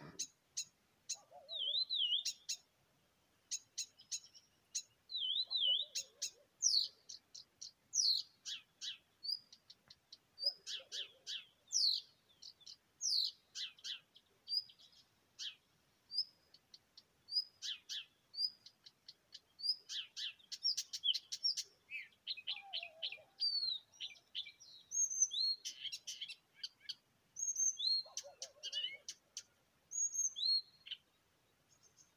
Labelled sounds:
Blyth's Reed Warbler (Acrocephalus dumetorum)